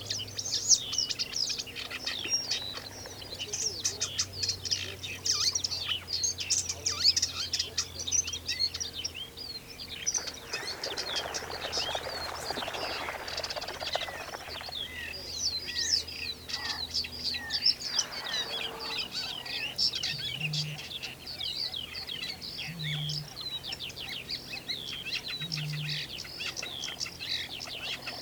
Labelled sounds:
Paddyfield Warbler (Acrocephalus agricola)
- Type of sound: song